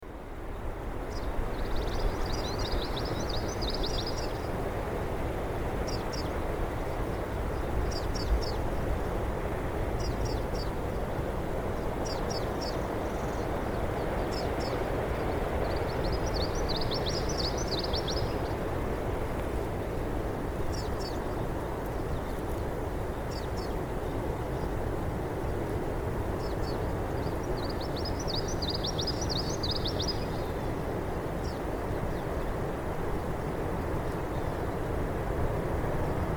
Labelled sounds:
Victorin's Warbler (Cryptillas victorini)
- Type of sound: song
- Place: Rooi Els, South Africa
- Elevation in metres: 100
- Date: 2012-06-03 10:00